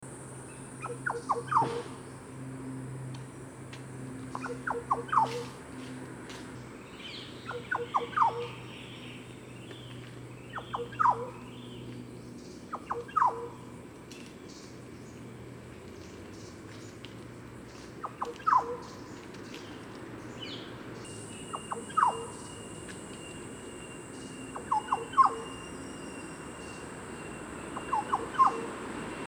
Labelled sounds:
Green Oriole (Oriolus flavocinctus)
- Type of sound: Song
- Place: Cairns Botanical Garden Qld, Australia
- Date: 2011-12-22 16:55